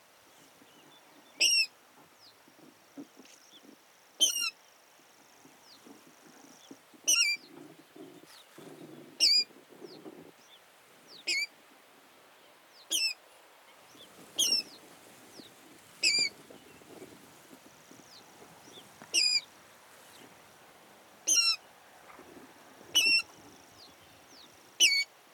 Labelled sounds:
Water Rail (Rallus aquaticus)
- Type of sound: alarm call